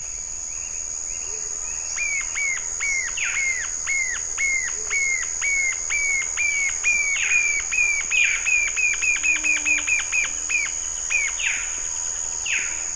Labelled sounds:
Green-tailed Jacamar (Galbula galbula)
- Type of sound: song
- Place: Lower Rio Caura area, Bolivar, Venezuela
- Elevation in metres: 50
- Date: 1997-03-26 08:30
- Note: ID certainty 100%. (Archiv. tape 55 side A track 22 seq. A)